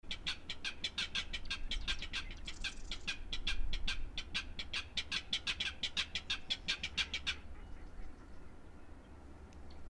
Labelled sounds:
Ridgway's Rail (Rallus obsoletus)
- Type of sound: call
- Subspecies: yumanensis
- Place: Vendel Road, Salton Sea NWR, Brawley, Imperial County, California, United States
- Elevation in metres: -70
- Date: 2014-01-30 16:30